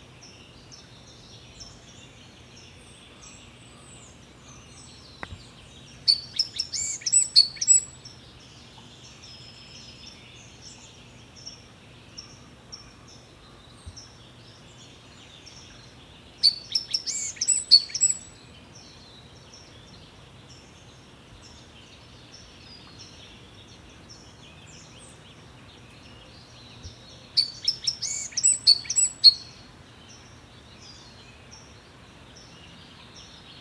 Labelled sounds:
Song Sparrow (Melospiza melodia)
- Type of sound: song